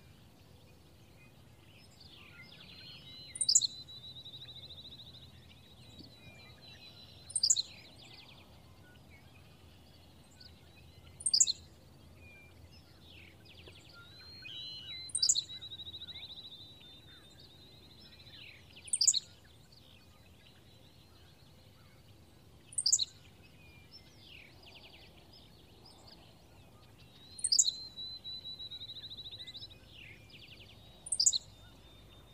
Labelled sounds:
Henslow's Sparrow (Centronyx henslowii)
- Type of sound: song